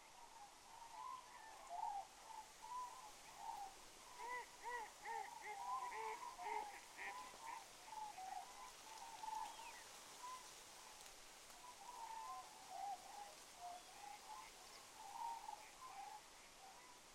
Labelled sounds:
Greater Spotted Eagle (Clanga clanga)
- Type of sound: call